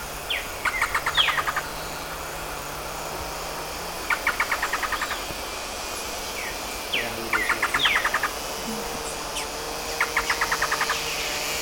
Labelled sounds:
Slaty Spinetail (Synallaxis brachyura)
- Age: adult
- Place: Filandia, Quindío, Colombia
- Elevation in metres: 1800
- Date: 2020-02-22 06:30